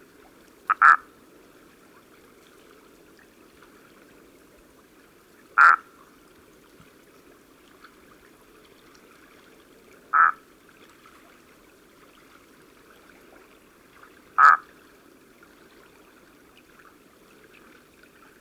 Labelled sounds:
Red-throated Loon (Gavia stellata)
- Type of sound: call